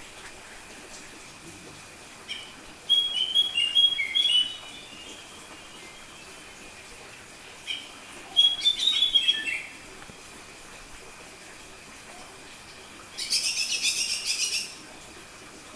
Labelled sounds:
Visayan Bulbul (Hypsipetes guimarasensis)
- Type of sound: song